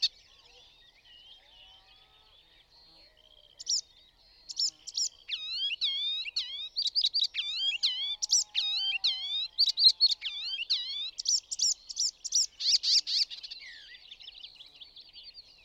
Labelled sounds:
Icterine Warbler (Hippolais icterina)
- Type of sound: song